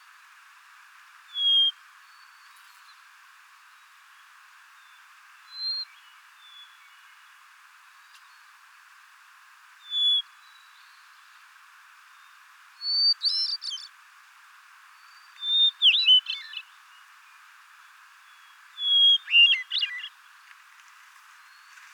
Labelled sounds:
Hermit Thrush (Catharus guttatus)
- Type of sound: song
- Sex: male
- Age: adult
- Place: Loomis, Okanogan County, Washington, United States
- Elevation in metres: 1800
- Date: 2021-06-22 10:46
- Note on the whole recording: Short but sweet, I managed to captured some of this bird's song before it decided to call it a day. Geophony: Okanogan highlands, mixed lodgepole pine, subalpine larch, and subalpine fir intermixed with subalpine sagebrush meadow, rolling mountain hills Beautiful sunny morning, ~65ºF, light wind processing: lightly processed to remove microphone handling thumps (I tripped) and high-pass filter